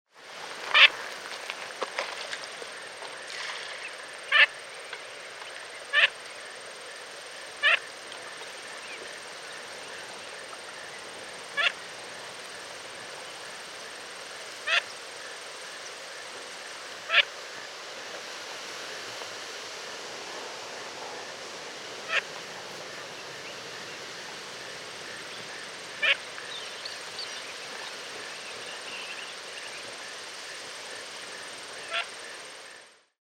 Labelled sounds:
Green-winged Teal (Anas carolinensis)
- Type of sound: call
- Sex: female
- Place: Bombay Hook NWR, Smyrna, Kent County, Delaware, United States
- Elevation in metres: 0
- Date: 2017-10-24 12:00